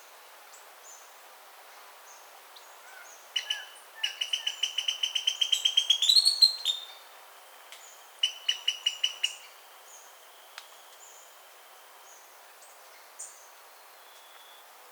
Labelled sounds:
Scale-crested Pygmy Tyrant (Lophotriccus pileatus)
- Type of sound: call